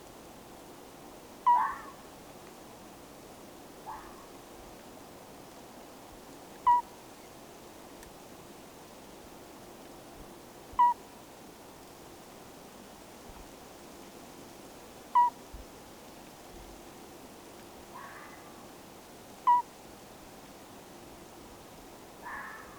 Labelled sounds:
Midwife Toad (Alytes obstetricans)
- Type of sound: advertisement call